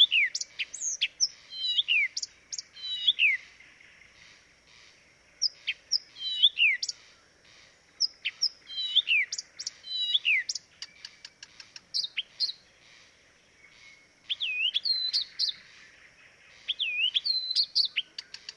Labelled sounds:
Blyth's Reed Warbler (Acrocephalus dumetorum)
- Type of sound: song